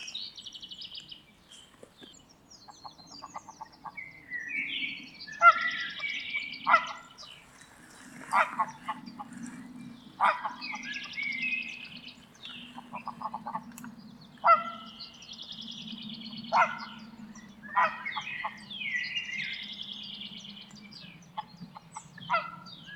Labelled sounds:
Greylag Goose (Anser anser)
- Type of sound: call